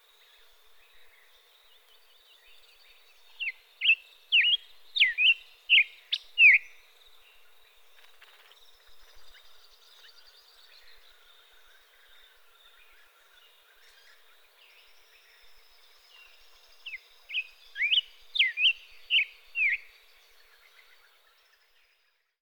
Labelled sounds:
Hepatic Tanager (Piranga hepatica)
- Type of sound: song